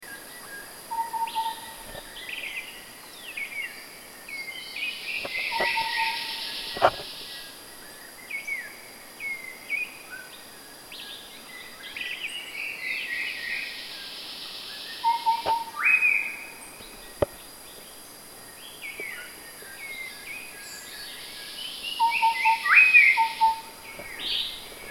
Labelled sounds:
Southern Boubou (Laniarius ferrugineus)
- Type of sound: song
- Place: Woodbush Forest Reserve, Mopani, Limpopo, South Africa
- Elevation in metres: 1400
- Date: 2019-01-05 05:46